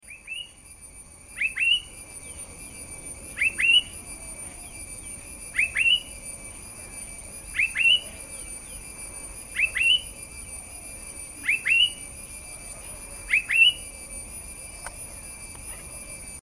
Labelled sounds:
Yellow-browed Bulbul (Acritillas indica)
- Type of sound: call
- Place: Manipal, India
- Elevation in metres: 117
- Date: 2011-09-24 10:00